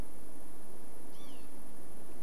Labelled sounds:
Northern Lapwing (Vanellus vanellus)
- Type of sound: nocturnal flight call
- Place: La Roche-sur-Yon, Vendée, Pays de la Loire, France
- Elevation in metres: 60
- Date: 2020-06-25 00:29
- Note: High pass filter 220 Hz